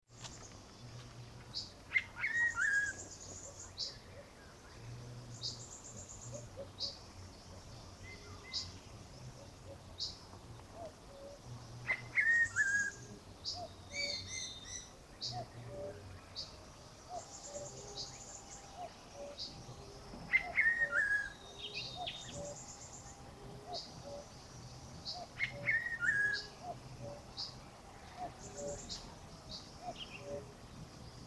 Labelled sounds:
Grey-sided Laughingthrush (Pterorhinus caerulatus)
- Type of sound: call, song
- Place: Yuksom, West Sikkim, Sikkim, India
- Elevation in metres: 1600
- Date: 2016-05-12 06:23